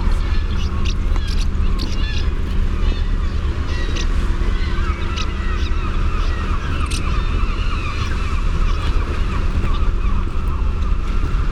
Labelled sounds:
Common House Martin (Delichon urbicum)